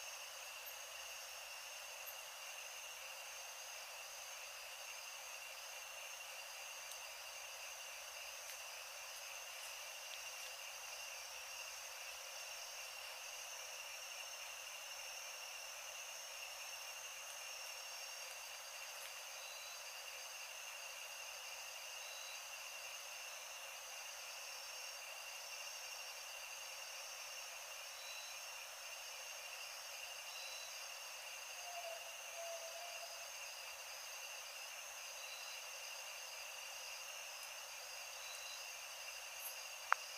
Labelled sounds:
Yellow-legged Tinamou (Crypturellus noctivagus)
- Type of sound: song